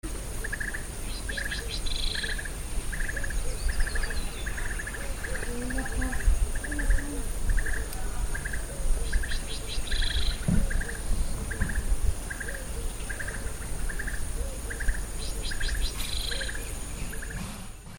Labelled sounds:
Speckled Tinkerbird (Pogoniulus scolopaceus)
- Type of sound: song
- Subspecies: flavisquamatus
- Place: Forêt d'Ebogo, Nyong-et-So, Cameroon
- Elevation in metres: 650
- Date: 2012-12-16 13:30